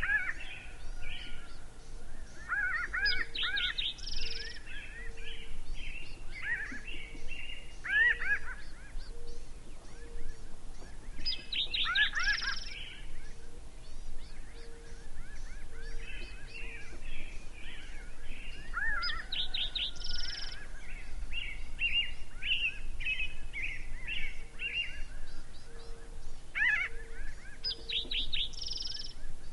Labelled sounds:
Pinyon Jay (Gymnorhinus cyanocephalus)
- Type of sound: song